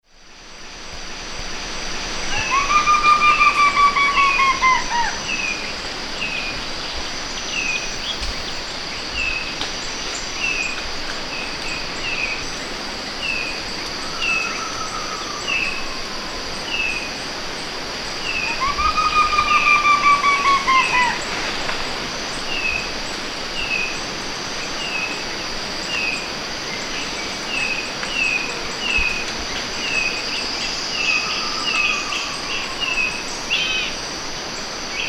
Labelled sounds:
Philippine Trogon (Harpactes ardens)
- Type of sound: song
- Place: Hamut, Baliuag, Sierra Madre Mountains, Luzon, Philippines
- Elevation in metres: 800